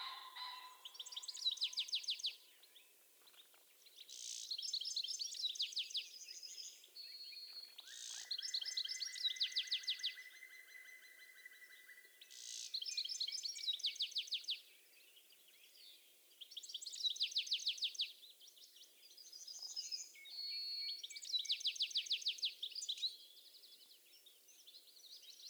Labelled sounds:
European Goldfinch (Carduelis carduelis)
- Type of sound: song